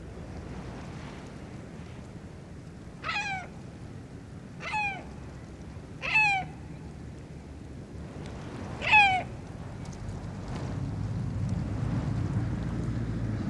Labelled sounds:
Great Black-backed Gull (Larus marinus)
- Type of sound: flight call
- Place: Ballyvoge, Cork, County Cork, Ireland
- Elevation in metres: 50
- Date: 2022-05-13 08:00